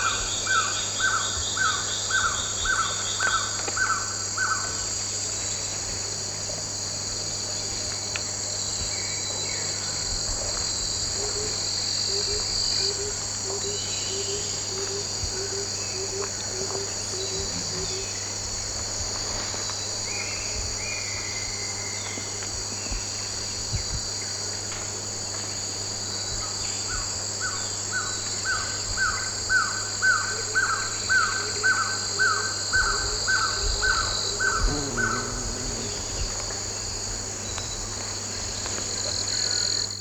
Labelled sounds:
Amazonian Trogon (Trogon ramonianus)
- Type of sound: call